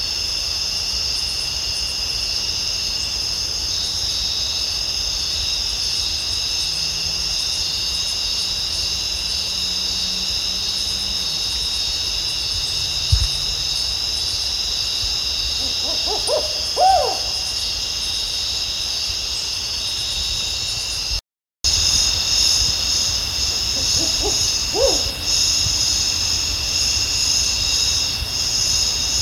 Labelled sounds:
Black-and-white Owl (Strix nigrolineata)